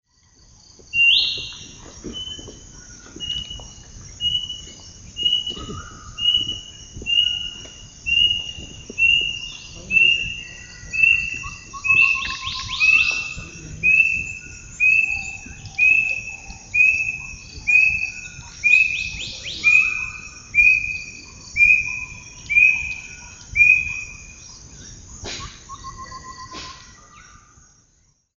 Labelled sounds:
Rusty-breasted Cuckoo (Cacomantis sepulcralis)
- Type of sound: Song
- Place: Upper Maruwai catchment, Central Kalimantan, Indonesia
- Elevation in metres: 300
- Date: 2006-03-08 6:40
- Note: Lightly logged mixed dipterocarp forest edge